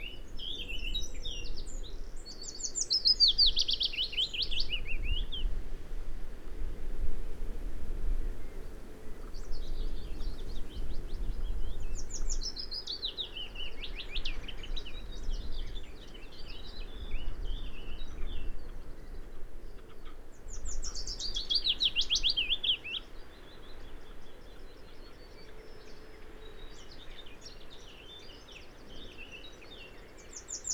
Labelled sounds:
Willow Warbler (Phylloscopus trochilus)
- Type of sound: song